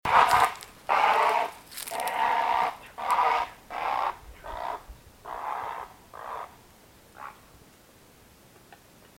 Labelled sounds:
Great Blue Heron (Ardea herodias)
- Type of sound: alarm call
- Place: Peridot, Pinal County, Arizona, United States
- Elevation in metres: 750
- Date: 2017-11-25 12:30
- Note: Large reservoir in Sonoran desert scrub. Remote location. I was walking the lake edge and came around a bend and flushed this bird. I was actually trying to record a different species but failed with that. No editing to file